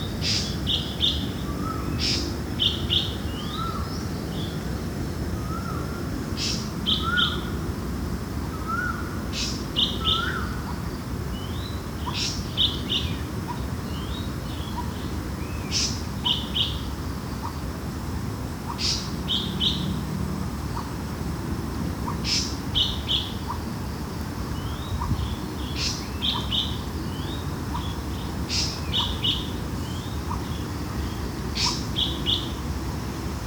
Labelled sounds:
Ashy Drongo (Dicrurus leucophaeus)
- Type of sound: song